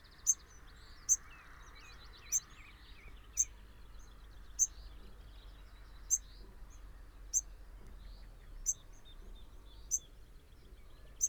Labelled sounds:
Dunnock (Prunella modularis)
- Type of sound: call